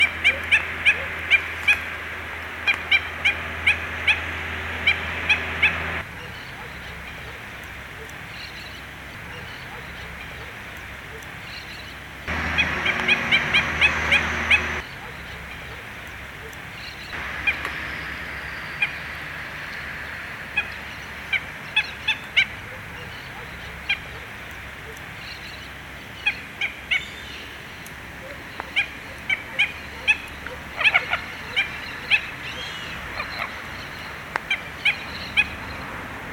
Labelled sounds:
Black-necked Stilt (Himantopus mexicanus)
- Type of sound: call
- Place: Belo Horizonte, Belo Horizonte, Minas Gerais, Brazil
- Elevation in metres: 800
- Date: 2017-09-01 16:30